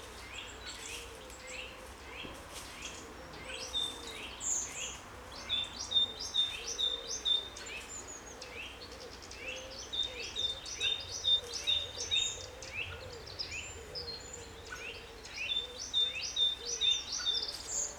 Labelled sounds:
Great Tit (Parus major)